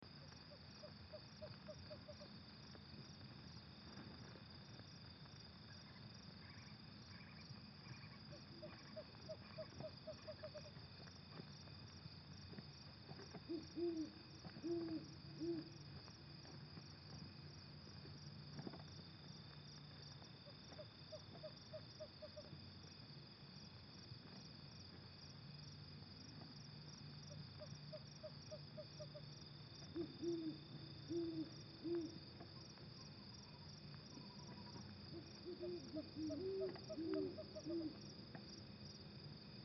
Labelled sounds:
Western Screech Owl (Megascops kennicottii)
- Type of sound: song
- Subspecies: aikeni
- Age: adult
- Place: Happy Camp Canyon, Dos Cabezas Mtns., Cochise County, Arizona, United States
- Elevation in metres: 1200
- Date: 2020-07-27 02:57
- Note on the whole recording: not seen; Double Trill (Pieplow) and song; two birds audible in different directions, the one I started with, and another near the Great Horned Owls (higher and faster) and I switched back and forth, as the first bird switched to a faster pace to match, but which is which is not clear; interval shortened at 3:44 by about six minutes for more of the initial/primary bird of the earlier segment; subspecies aikeni, but see Phillips et al. 1964